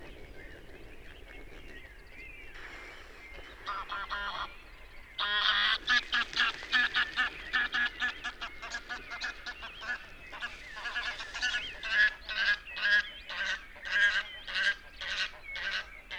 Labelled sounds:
Greylag Goose (Anser anser)
- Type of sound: call
- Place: Dervaig, Argyll and Bute, United Kingdom
- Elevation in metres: 0
- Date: 2015-04-17 05:24
- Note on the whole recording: Greylag calls ... not filtered ... parabolic